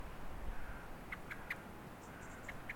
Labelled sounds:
Hooded Crow (Corvus cornix)
- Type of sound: call
- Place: Isle of Rum, Scotland, United Kingdom
- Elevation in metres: 10
- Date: 2021-01-31 10:37